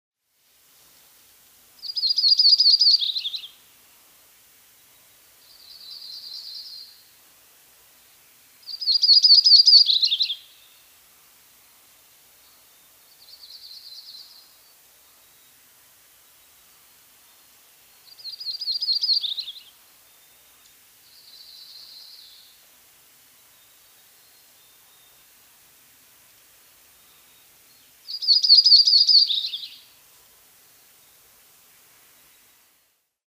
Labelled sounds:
Audubon's Warbler (Setophaga auduboni)
- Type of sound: song
- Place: Chapman Saddle Rd, Sierra County, California, United States
- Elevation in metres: 1700
- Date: 2022-05-23 09:16